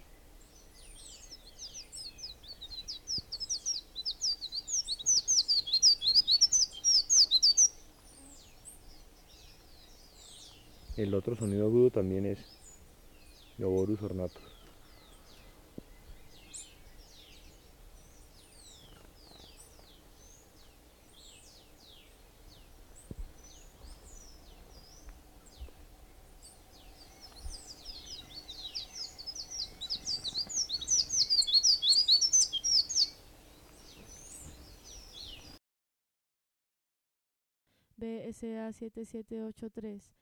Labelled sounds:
Golden-fronted Whitestart (Myioborus ornatus)